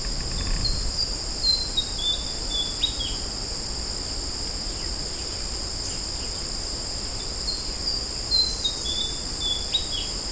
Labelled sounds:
White-throated Fantail (Rhipidura albicollis)
- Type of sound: song
- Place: Bangabandhu Sheikh Mujib Safari Park, Cox's Bazar District, Chittagong Division, Bangladesh
- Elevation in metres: 5
- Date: 2020-12-09 09:00